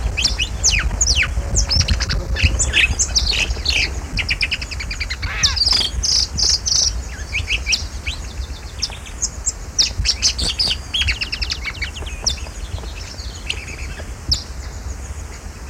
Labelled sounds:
Citron-headed Yellow Finch (Sicalis luteocephala)
- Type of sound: song